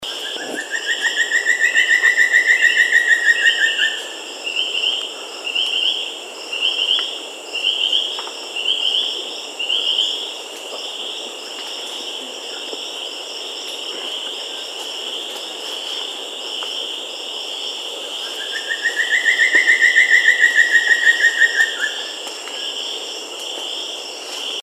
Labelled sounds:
Buff-throated Woodcreeper (Xiphorhynchus guttatus)
- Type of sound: song
- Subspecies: polystictus
- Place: Voltzberg, Raleighvallen National Park, Suriname
- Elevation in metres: 170
- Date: 2011-03-09 16:00